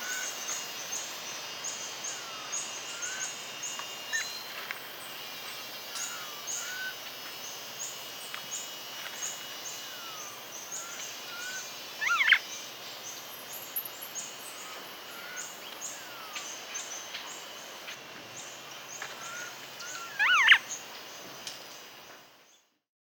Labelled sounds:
Fasciated Antshrike (Cymbilaimus lineatus)
- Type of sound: call